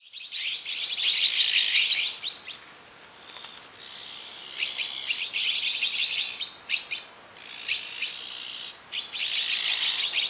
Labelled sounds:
Iberian Magpie (Cyanopica cooki)
- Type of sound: call, flight call
- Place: Conceição de Tavira, Tavira, Faro, Portugal
- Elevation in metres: 40
- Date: 2020-02-03 16:47
- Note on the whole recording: Recorder: Zoom H1n. Windscreen: Zoom WSU-1 Editing: Audacity (High-pass filter 1750Hz/6dB, sound normalized to -3dB)